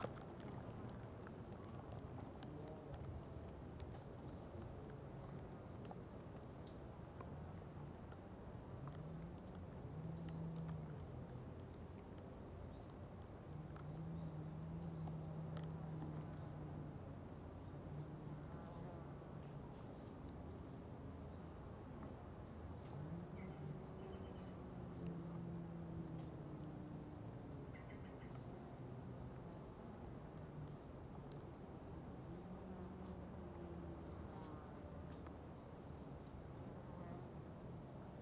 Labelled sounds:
Long-tailed Tit (Aegithalos caudatus)
- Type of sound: call, song
- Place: Stil's'ko, Mykolaivs'kyi district, Lviv Oblast, Ukraine
- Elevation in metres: 320
- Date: 2023-08-17 18:30